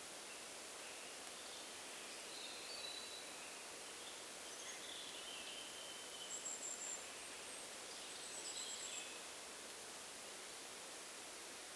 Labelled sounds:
Northern Goshawk (Accipiter gentilis)
- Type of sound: song